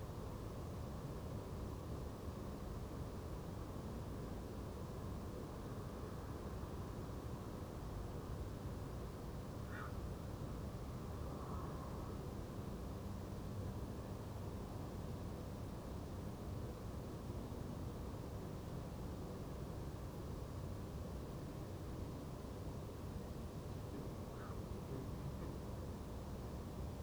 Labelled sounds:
Little Egret (Egretta garzetta)
- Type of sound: nocturnal flight call